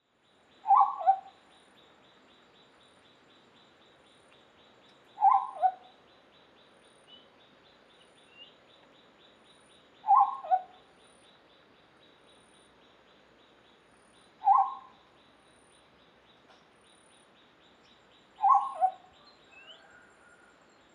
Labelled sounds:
White-browed Scimitar Babbler (Pomatorhinus schisticeps)
- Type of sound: song
- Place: Phou Phanang (SW slope), Vientiane Prefecture, Laos
- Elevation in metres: 300
- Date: 2021-10-31 09:00